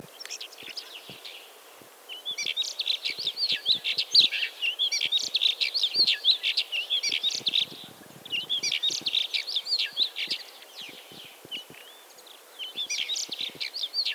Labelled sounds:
Alpine Accentor (Prunella collaris)
- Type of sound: flight call, song
- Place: Rüeggisberg, Seftigen, Bern, Switzerland
- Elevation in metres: 1900
- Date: 2018-05-24 06:30